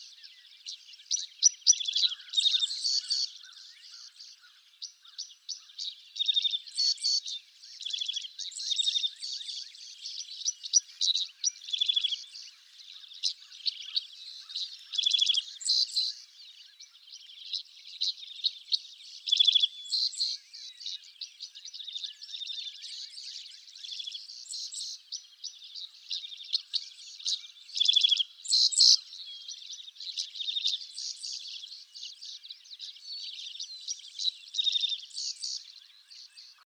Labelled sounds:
Dickcissel (Spiza americana)